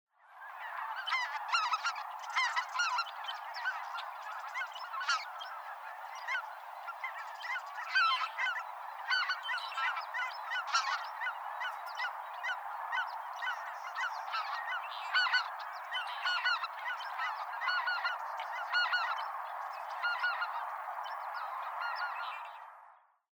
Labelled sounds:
Greater White-fronted Goose (Anser albifrons)
- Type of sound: flight call
- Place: Cosumnes River Preserve, south of Sacramento, California, United States
- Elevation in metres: 10
- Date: 2013-02-06 14:33
- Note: several birds flying over wetlands where they winter